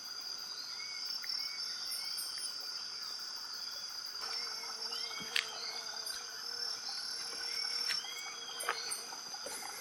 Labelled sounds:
Planalto Tyrannulet (Phyllomyias fasciatus)
- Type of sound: call
- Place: Porto Franco, Maranhão Ecopousada Brasil, Brazil
- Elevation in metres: 280
- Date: 2022-12-07 5:38